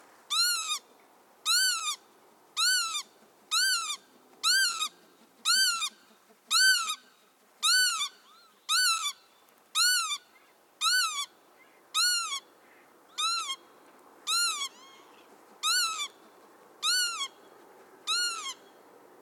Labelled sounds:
Northern Lapwing (Vanellus vanellus)
- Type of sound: alarm call, flight call
- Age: adult
- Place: Arrondissement de Mons (near Hensies), Hainaut, Wallonia, Belgium
- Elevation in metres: 20
- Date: 2021-06-06 22:45
- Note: Adult calling in flight near the nest. Mixpre 3 + ME66. Not edited